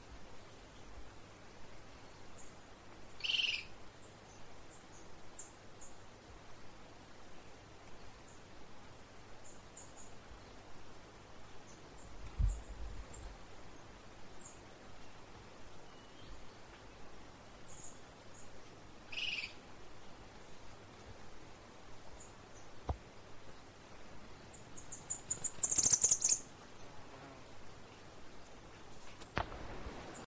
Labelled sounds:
Blue-winged Mountain Tanager (Anisognathus somptuosus)
- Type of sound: call